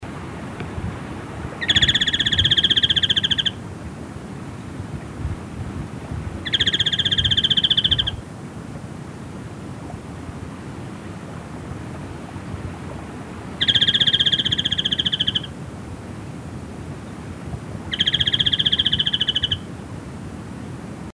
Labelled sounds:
Chusquea Tapaculo (Scytalopus parkeri)
- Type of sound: call
- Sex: male
- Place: Azuay: upper Gualaceo-Limón road, Ecuador
- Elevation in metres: 3125
- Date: 1987-06-21
- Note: Collected (ZMUC 80049). Tape ref. 1987 VIIIA 504-540